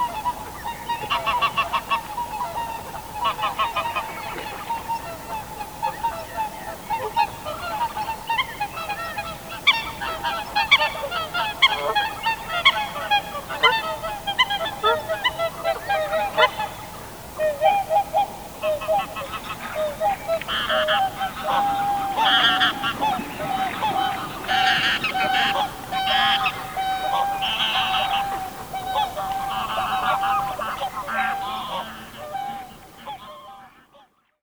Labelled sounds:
Whooper Swan (Cygnus cygnus)